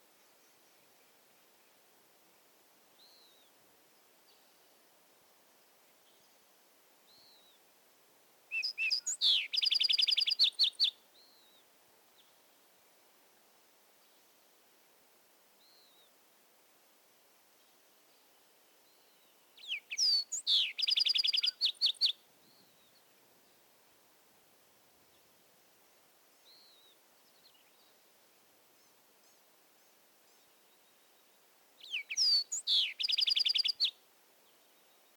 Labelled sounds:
Lark Sparrow (Chondestes grammacus)
- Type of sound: song